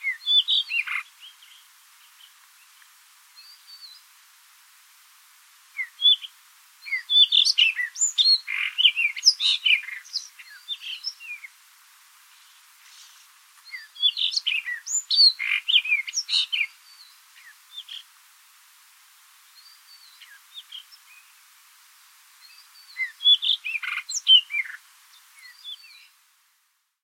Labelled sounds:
Cape Rock Thrush (Monticola rupestris)
- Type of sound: song